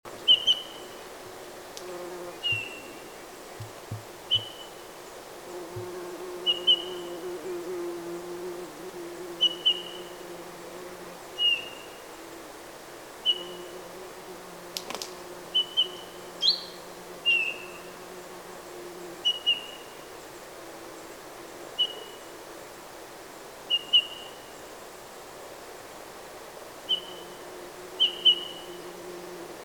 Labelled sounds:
Eurasian Bullfinch (Pyrrhula pyrrhula)
- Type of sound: song
- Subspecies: pileata
- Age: adult, juvenile
- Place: Eas Chia-aig, Loch Airceig, Na Ghaidhealtachd., United Kingdom
- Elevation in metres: 60
- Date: 2021-07-30 05:45
- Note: Adult male and juvenile calling from conifers